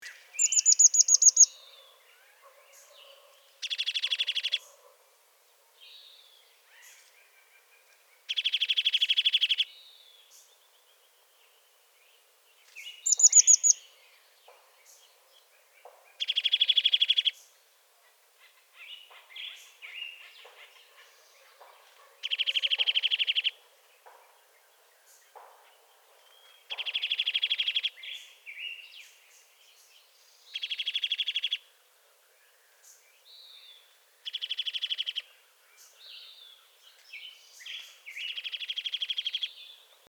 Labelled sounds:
Bridled Titmouse (Baeolophus wollweberi)
- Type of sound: call, song
- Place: Cave Creek, Cochise Co., Arizona, United States
- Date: 2009-05-23 06:00